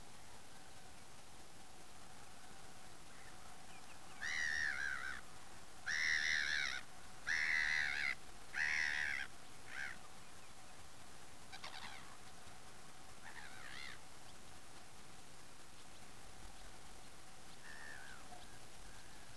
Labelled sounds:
Black-headed Gull (Chroicocephalus ridibundus)
- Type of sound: call, flight call
- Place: Tacumshin Lake (East End), County Wexford, Ireland
- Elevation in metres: 0
- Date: 2023-08-23 06:00